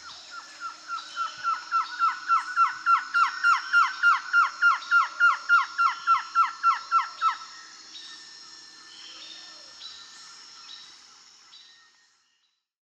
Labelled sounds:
Green-backed Trogon (Trogon viridis)
- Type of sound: song